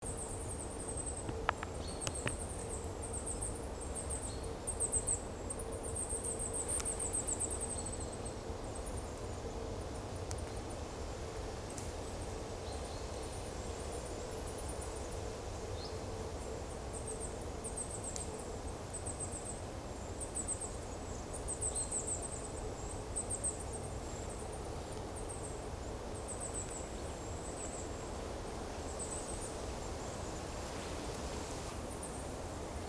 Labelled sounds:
Goldcrest (Regulus regulus)
- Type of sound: call, autumnal
- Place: Zvenigovsky District, Mari El Republic, Russian Federation
- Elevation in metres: 70
- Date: 2013-09-21 11:00